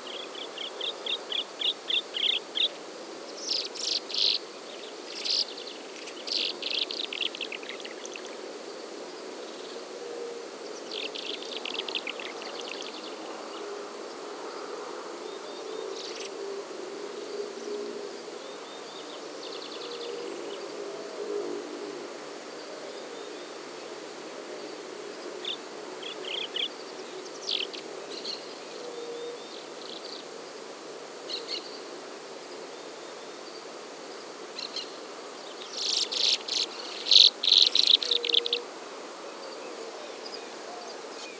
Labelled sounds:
White-rumped Swallow (Tachycineta leucorrhoa)